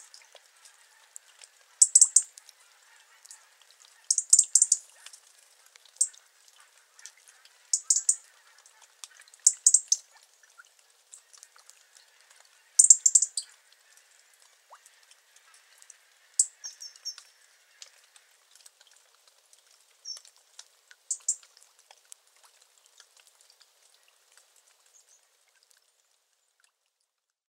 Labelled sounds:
European Robin (Erithacus rubecula)
- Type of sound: call